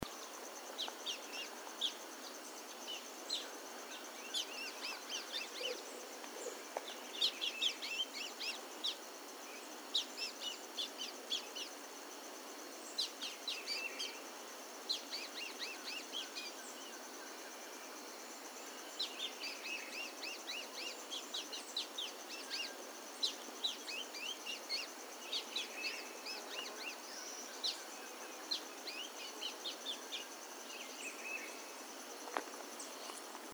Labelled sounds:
Red-shouldered Tanager (Tachyphonus phoenicius)
- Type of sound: call?
- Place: Voltzberg, Raleighvallen National Park, Suriname
- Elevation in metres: 170
- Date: 2011-03-09 08:20
- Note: Response to playback by same male as in last cut. Did not show red on shoulders while vocalizing